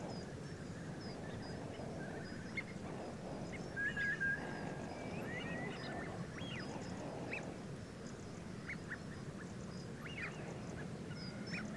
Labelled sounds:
Redwing (Turdus iliacus)
- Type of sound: nocturnal flight call